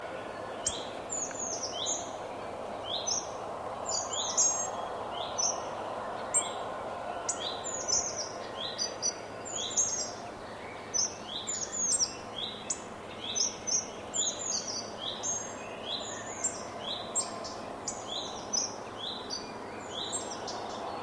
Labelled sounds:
Hawfinch (Coccothraustes coccothraustes)
- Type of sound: call
- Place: Kotten, Winterswijk, Gelderland, Netherlands
- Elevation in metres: 40
- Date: 2017-04-20 08:00